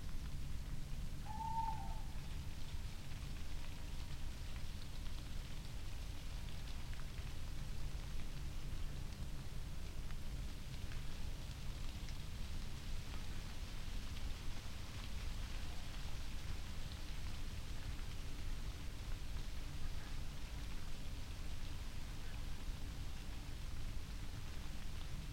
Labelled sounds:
Tawny Owl (Strix aluco)
- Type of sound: call